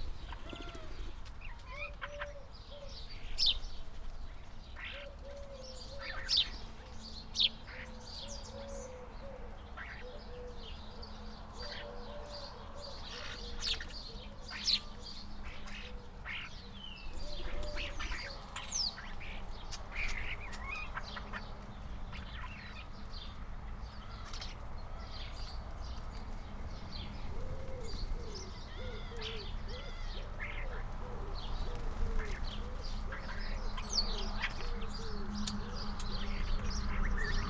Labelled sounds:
Common Starling (Sturnus vulgaris)